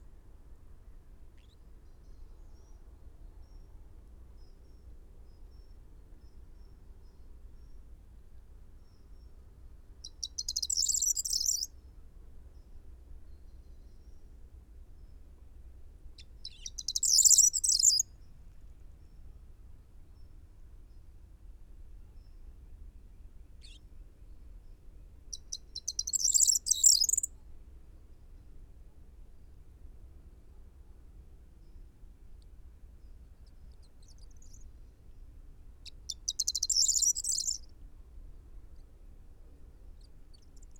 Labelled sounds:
Corn Bunting (Emberiza calandra)
- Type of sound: call